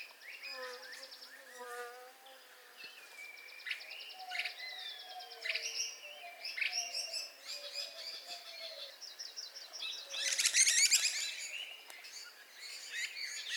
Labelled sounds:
Nutting's Flycatcher (Myiarchus nuttingi)
- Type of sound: call